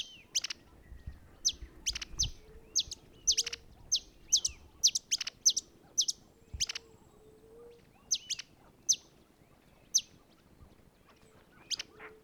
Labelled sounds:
White-throated Tyrannulet (Mecocerculus leucophrys)
- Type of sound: dawn song